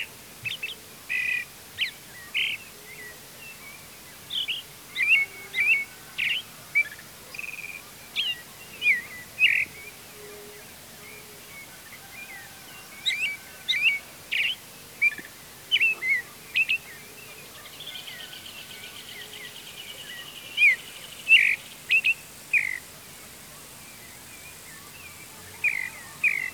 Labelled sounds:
Creamy-bellied Thrush (Turdus amaurochalinus)
- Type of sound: song